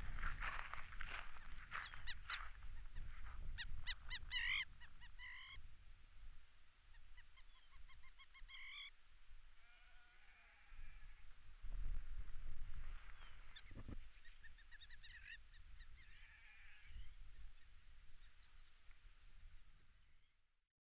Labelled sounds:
Black-winged Lapwing (Vanellus melanopterus)
- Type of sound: call